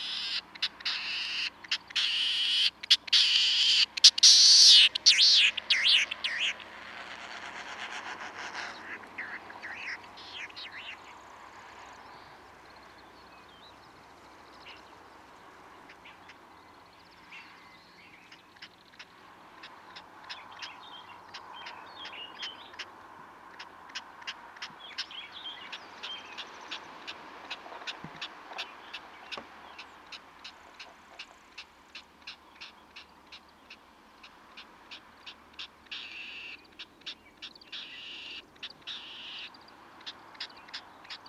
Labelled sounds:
Latham's Snipe (Gallinago hardwickii)